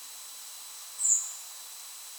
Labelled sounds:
Redwing (Turdus iliacus)
- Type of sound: nocturnal flight call
- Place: Hov, Uppsala, Uppsala län, Sweden
- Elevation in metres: 30
- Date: 2021-10-08 00:37